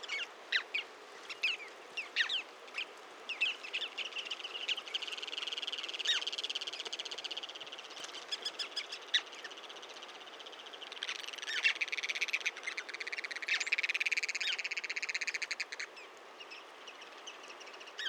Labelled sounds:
Ruddy Turnstone (Arenaria interpres)